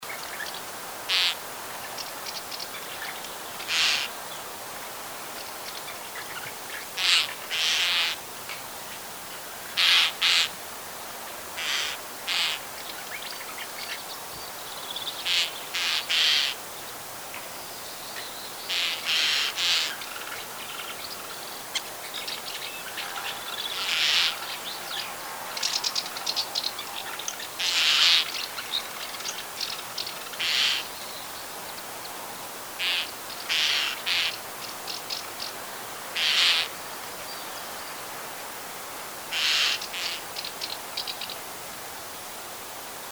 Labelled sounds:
Common Starling (Sturnus vulgaris)
- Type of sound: call
- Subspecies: vulgaris
- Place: Blåvand Fuglestation, Denmark
- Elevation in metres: 6
- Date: 2016-05-07 07:50
- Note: Calls from group of 6 birds on rooftop